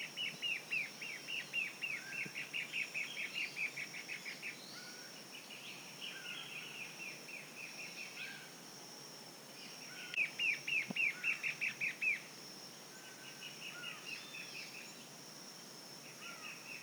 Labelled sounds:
Silvery-flanked Antwren (Myrmotherula luctuosa)